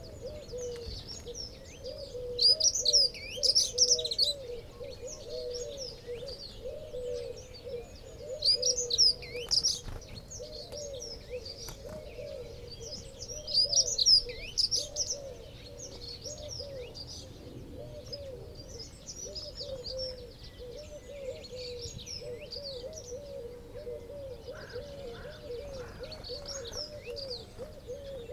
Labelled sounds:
Dunnock (Prunella modularis)
- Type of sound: song
- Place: Ryedale District (near Helperthorpe), North Yorkshire, England, United Kingdom
- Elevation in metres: 80
- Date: 2017-03-11 06:17